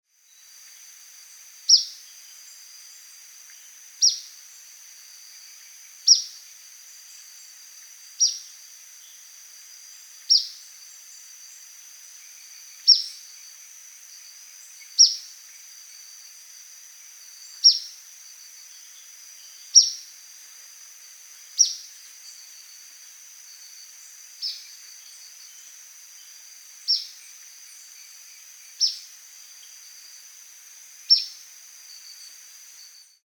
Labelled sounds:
Ornate Flycatcher (Myiotriccus ornatus)
- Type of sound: call
- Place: Reserva Las Tangaras, Mindo, Pichincha, Ecuador
- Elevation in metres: 1400
- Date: 2013-12-10 16:37